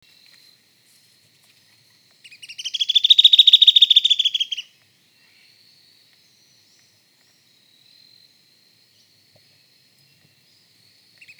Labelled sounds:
Scalloped Antbird (Myrmoderus ruficauda)
- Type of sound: song
- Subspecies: ruficauda
- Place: Carlos Chagas, Minas Gerais, Brazil
- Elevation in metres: 280
- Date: 2019-08-22 05:30